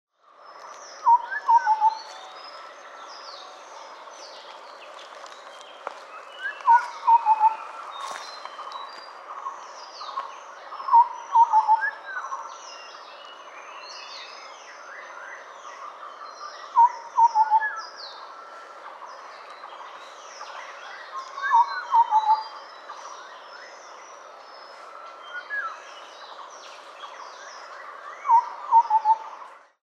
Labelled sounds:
White-browed Scimitar Babbler (Pomatorhinus schisticeps)
- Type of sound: song
- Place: Eagle Nest, Sessni area and lower, Arrunachal Pradesh, India
- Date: 2018-04-02 07:00